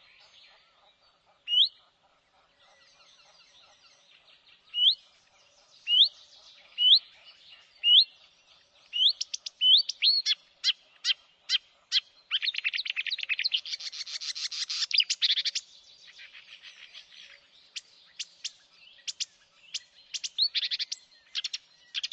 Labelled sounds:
Marsh Warbler (Acrocephalus palustris)
- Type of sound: song